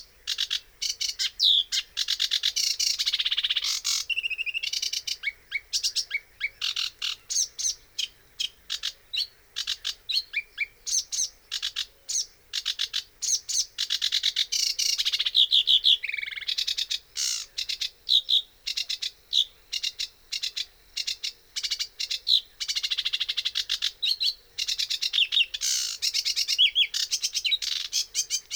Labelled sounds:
Sedge Warbler (Acrocephalus schoenobaenus)
- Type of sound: song